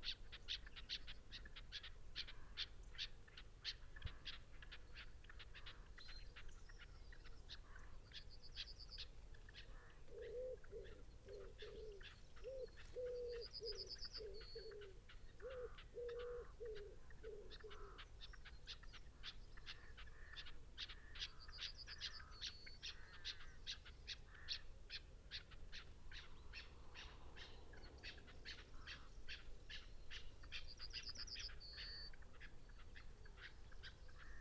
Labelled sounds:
Red-legged Partridge (Alectoris rufa)
- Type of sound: call